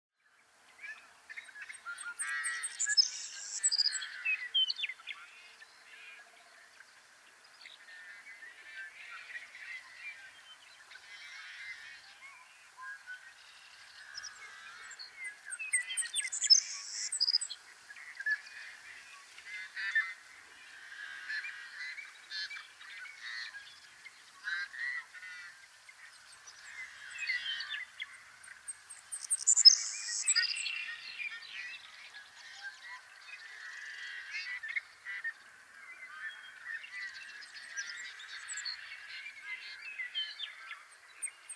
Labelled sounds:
Savannah Sparrow (Passerculus sandwichensis)
- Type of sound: song
- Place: Marble Hot Springs Road, Loyalton (in Sierra Valley), California, United States
- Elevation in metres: 1500
- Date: 2013-05-26 10:44